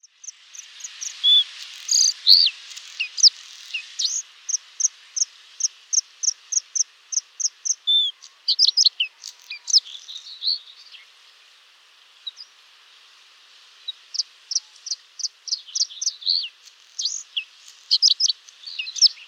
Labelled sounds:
Bluethroat (Luscinia svecica)
- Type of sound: song
- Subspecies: namnetum
- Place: Loix, Charente-Maritime, Nouvelle-Aquitaine, France
- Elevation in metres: 0
- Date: 2022-05-22 11:00